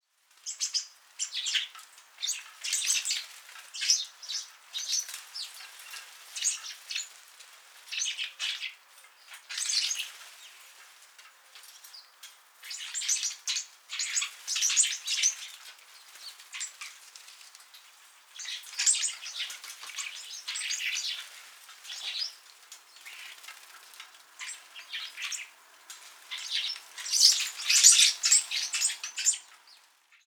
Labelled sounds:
Common Starling (Sturnus vulgaris)
- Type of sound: call
- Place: Great Britain (near Saint Mellons), Cardiff, Wales, United Kingdom
- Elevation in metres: 10
- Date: 2021-08-28 09:31